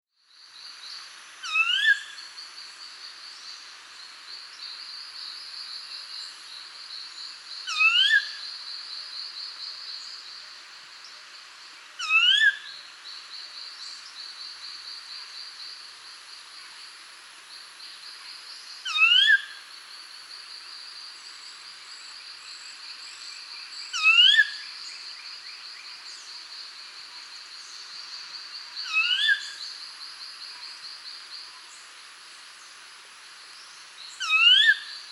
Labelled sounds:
Clay-colored Thrush (Turdus grayi)
- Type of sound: call
- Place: Esquinas lodge, Piedras Blancas NP, Puntarenas, Costa Rica
- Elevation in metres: 100
- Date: 2010-03-21 11:00